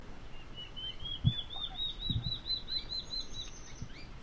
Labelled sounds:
Crescent-faced Antpitta (Grallaricula lineifrons)
- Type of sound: song
- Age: adult
- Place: Cerro Acanama, near radio towers. San Lucas, Loja, Loja, Ecuador
- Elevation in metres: 3200
- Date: 2020-01-27 07:21